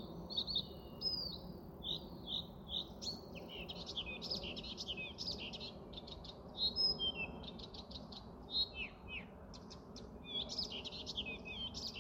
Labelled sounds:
Blyth's Reed Warbler (Acrocephalus dumetorum)
- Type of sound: song